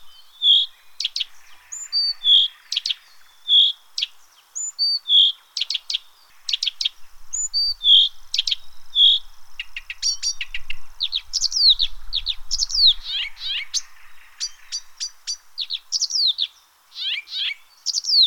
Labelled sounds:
Blyth's Reed Warbler (Acrocephalus dumetorum)